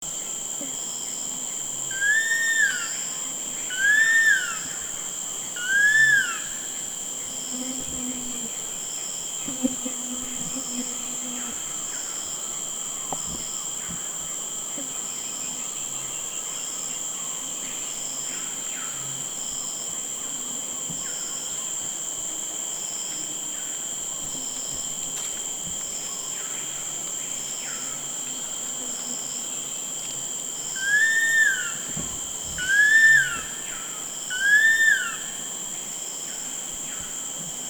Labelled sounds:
Long-billed Woodcreeper (Nasica longirostris)
- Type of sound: song
- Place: Cujubim, Rondônia, Brazil
- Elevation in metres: 110
- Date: 2014-11-11 06:30
- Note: FCF1201 - Fonoteca Casa da Floresta